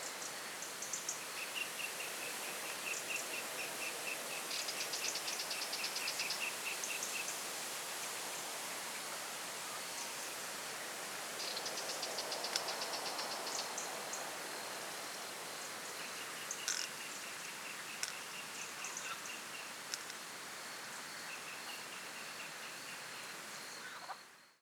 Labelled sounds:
White-throated Kingfisher (Halcyon smyrnensis)
- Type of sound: call